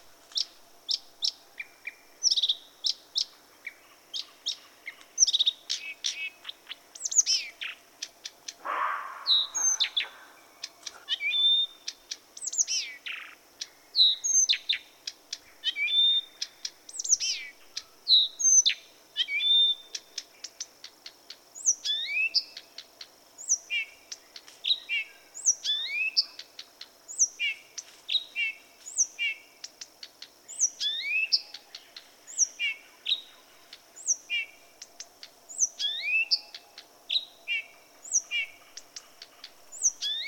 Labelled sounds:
Blyth's Reed Warbler (Acrocephalus dumetorum)